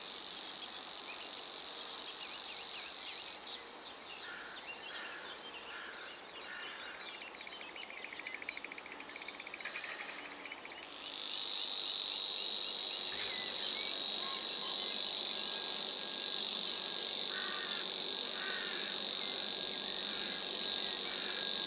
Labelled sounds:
Savi's Warbler (Locustella luscinioides)